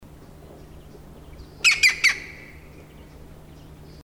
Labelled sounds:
European Green Woodpecker (Picus viridis)
- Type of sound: call, flight call
- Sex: male
- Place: Biebrza National Park (near Gugny), Podlaskie Voivodeship, Poland
- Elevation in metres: 110
- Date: 2014-07-30 05:30
- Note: habitat: group of trees in open agricultural landscape